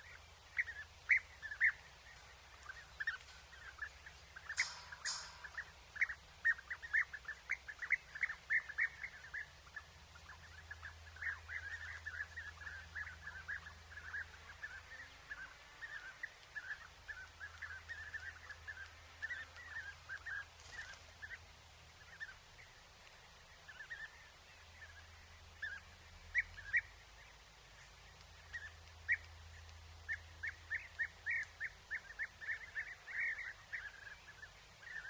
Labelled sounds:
European Bee-eater (Merops apiaster)